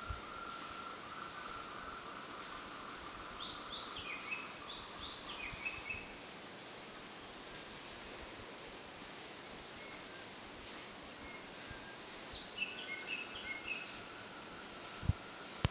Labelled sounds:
Bronzed Drongo (Dicrurus aeneus)